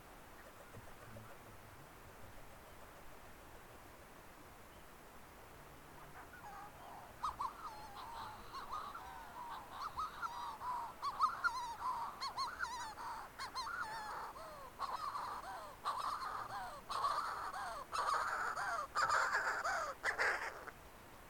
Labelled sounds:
Manx Shearwater (Puffinus puffinus)
- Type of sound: song